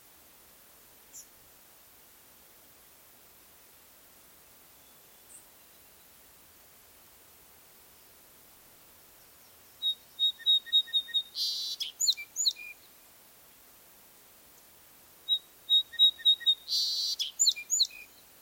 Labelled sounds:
Song Sparrow (Melospiza melodia)
- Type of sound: song